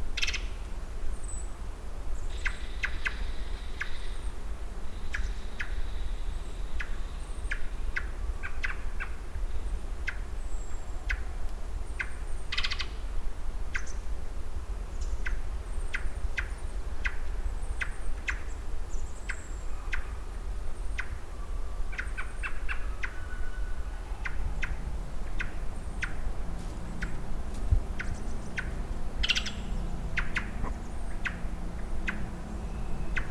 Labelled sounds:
Varied Thrush (Ixoreus naevius)
- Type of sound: call